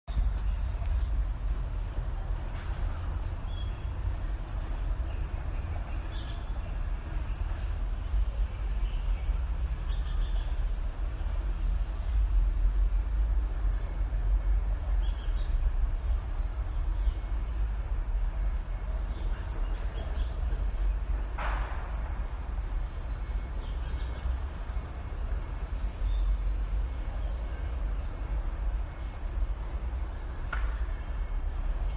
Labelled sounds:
Naumann's Thrush (Turdus naumanni)
- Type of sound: call
- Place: Shanghai High School (Gecko's Place), China
- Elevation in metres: 10
- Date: 2020-10-29 08:00